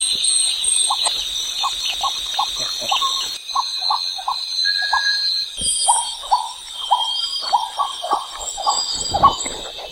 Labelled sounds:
Dulit Frogmouth (Batrachostomus harterti)
- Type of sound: call
- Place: Bakalalan, Sarawak, Borneo, Malaysia
- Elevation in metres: 1100
- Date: 2014-11-21 19:30